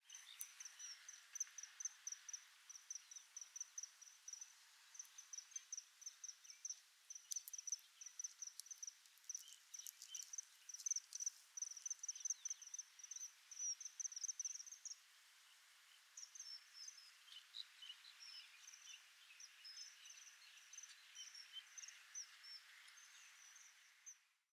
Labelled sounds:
Common Kingfisher (Alcedo atthis)
- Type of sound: call, flight call
- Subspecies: atthis
- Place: Nurek, Faizobod, Khatlon Province, Tajikistan
- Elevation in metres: 650
- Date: 2022-06-20 14:30